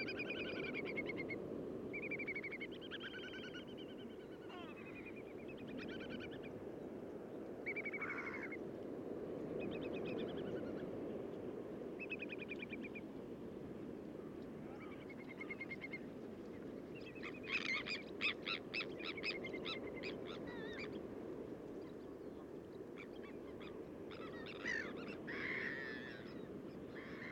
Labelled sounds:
Eurasian Whimbrel (Numenius phaeopus)
- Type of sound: flight call